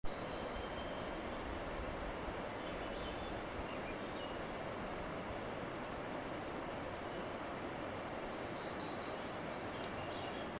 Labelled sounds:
Townsend's Warbler (Setophaga townsendi)
- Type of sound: song
- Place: Alderson trail, Waterton Lakes NP, Alberta, Canada
- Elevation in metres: 1600
- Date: 2015-07-04 17:00